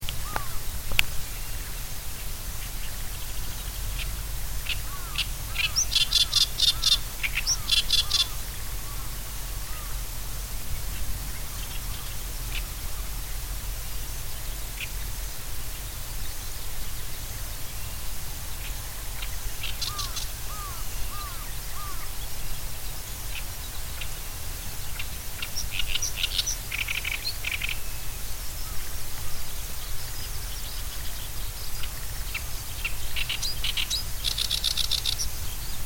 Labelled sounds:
Oriental Reed Warbler (Acrocephalus orientalis)
- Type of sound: song
- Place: Filelds near Karuizawa, Japan
- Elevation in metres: 800
- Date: 2014-06-08 10:00